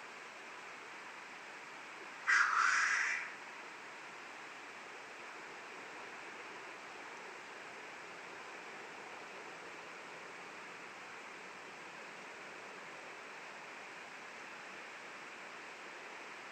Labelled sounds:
Black Grouse (Lyrurus tetrix)
- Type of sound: song